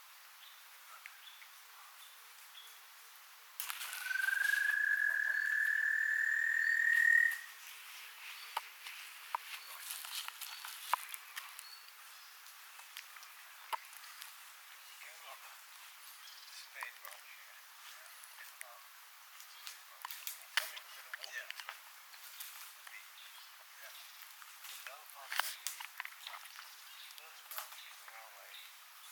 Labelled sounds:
Scaly-throated Honeyguide (Indicator variegatus)
- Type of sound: call
- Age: adult
- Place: East Shewa, Oromia, Ethiopia
- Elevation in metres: 1600
- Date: 2019-11-07 10:15
- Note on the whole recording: Natural calls from a single individual about 25 meters above ground near top of a large tall tree in deep woods. Same individual as XC532751 but 15 minutes later. Individual has not been calling for 30 minutes with only a few breaks. Calls have continued every 30 to 45 seconds apart